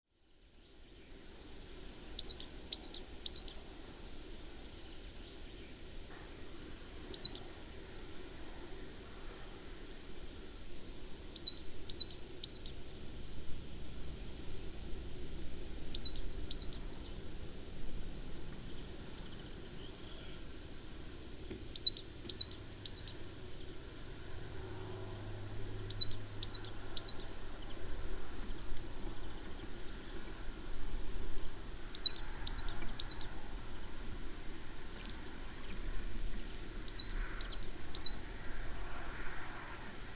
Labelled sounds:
Coal Tit (Periparus ater)
- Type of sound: song
- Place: Skøjteløbersøen, Skagen Klitplantage, Frederikshavn Municipality, North Denmark Region, Denmark
- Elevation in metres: 10
- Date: 2016-04-24 11:00